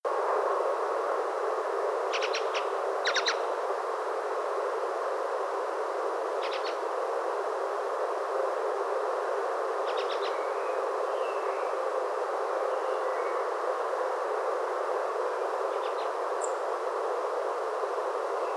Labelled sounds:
Ring Ouzel (Turdus torquatus)
- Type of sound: nocturnal flight call
- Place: Avignon, Vaucluse, Provence-Alpes-Côte d'Azur, France
- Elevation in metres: 20
- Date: 2021-03-24 04:39